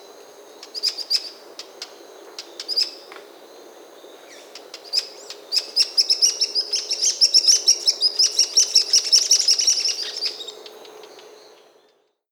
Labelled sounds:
Swallow-winged Puffbird (Chelidoptera tenebrosa)
- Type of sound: call
- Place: Sani Lodge, Sucumbíos, Ecuador
- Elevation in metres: 240
- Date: 2019-05-11 09:30